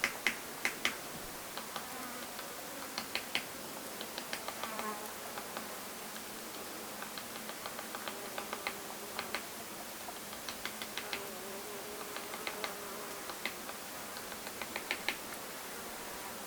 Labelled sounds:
White-backed Woodpecker (Dendrocopos leucotos)
- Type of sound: knocks, smashes nuts
- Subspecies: lilfordi
- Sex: female
- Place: Abchasia, Pizunda, Georgia
- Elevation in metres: 80
- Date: 2014-08-20 16:30